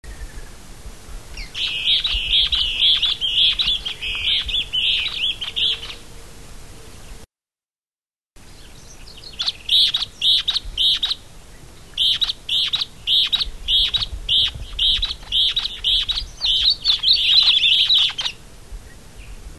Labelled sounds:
Yellow-bellied Elaenia (Elaenia flavogaster)
- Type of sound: call, duet
- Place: Aguará Ñu, Canindeyú, Paraguay
- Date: 1997-10-08 6:30